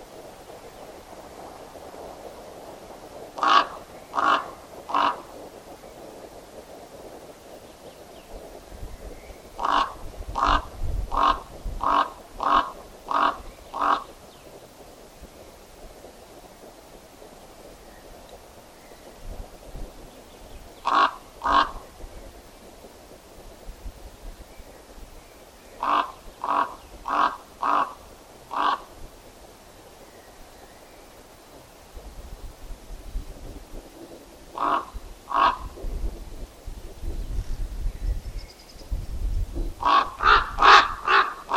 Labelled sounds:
Northern Raven (Corvus corax)
- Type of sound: call